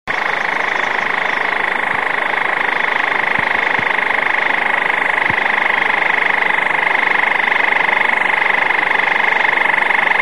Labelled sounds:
Stiles's Tapaculo (Scytalopus stilesi)
- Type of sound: song
- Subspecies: stilesi
- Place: P. N. R. R. Ucumari, Risaralda, Colombia
- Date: 1997-10-07 00:00
- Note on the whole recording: Recorded at Ucumari before it was described as a new species. Initally misidentified